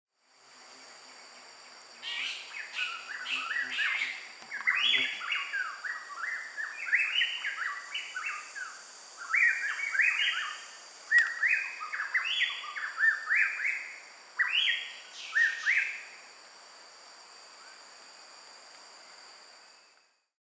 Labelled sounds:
Northern Variable Pitohui (Pitohui kirhocephalus)
- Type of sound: song
- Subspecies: senex
- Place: Upper Nena River, West Sepik Province, Papua New Guinea
- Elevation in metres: 900
- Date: 2009-12-01 08:30